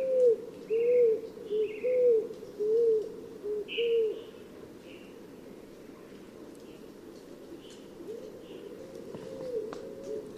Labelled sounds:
Red-bellied Fruit Dove (Ptilinopus greyi)
- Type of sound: song